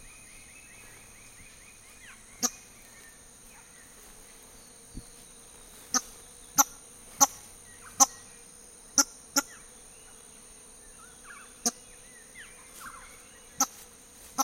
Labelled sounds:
Ocellated Turkey (Meleagris ocellata)
- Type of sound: call